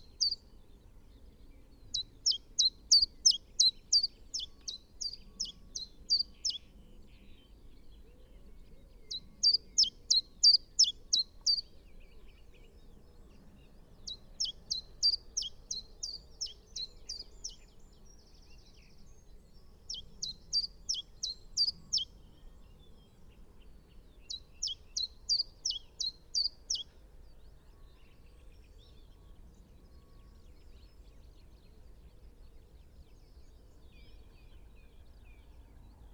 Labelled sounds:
Common Chiffchaff (Phylloscopus collybita)
- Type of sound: song